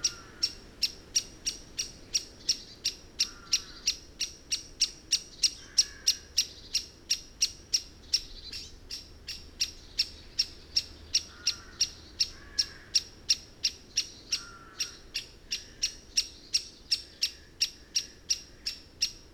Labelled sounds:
Great Spotted Woodpecker (Dendrocopos major)
- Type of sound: alarm call